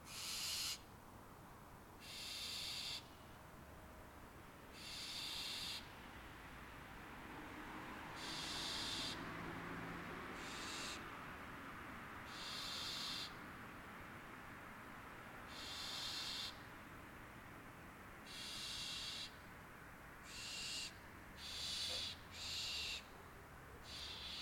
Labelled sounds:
Western Barn Owl (Tyto alba)